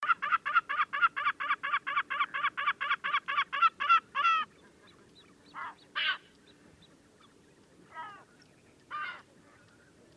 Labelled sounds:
Kelp Gull (Larus dominicanus)
- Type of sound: call
- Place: Punta Arenas, Región de Magallanes y de la Antártica Chilena, Región de Magallanes y de la Antártica Chilena, Chile
- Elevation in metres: 20
- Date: 2015-04-12 08:00